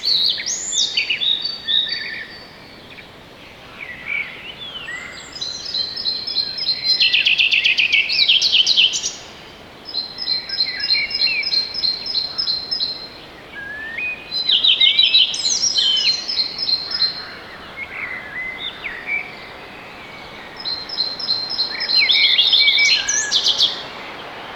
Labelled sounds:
Common Redstart (Phoenicurus phoenicurus)